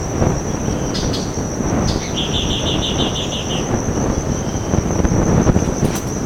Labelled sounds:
Fuscous Flycatcher (Cnemotriccus fuscatus)
- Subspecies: fuscatior
- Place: Isla Yarina, Rio Napo, Loreto, Peru
- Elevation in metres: 80
- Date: 2014-10-09 08:00